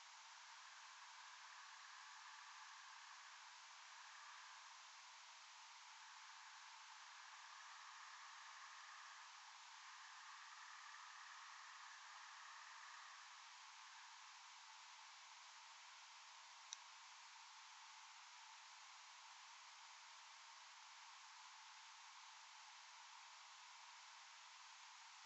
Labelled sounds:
European Nightjar (Caprimulgus europaeus)
- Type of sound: song